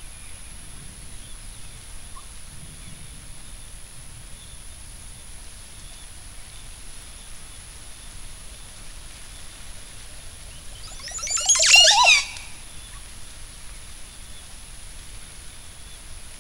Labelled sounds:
Montezuma Oropendola (Psarocolius montezuma)
- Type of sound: song